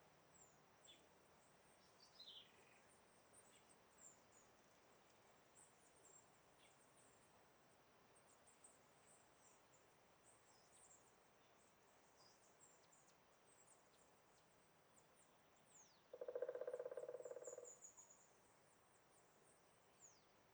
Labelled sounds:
Lineated Woodpecker (Dryocopus lineatus)
- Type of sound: drumming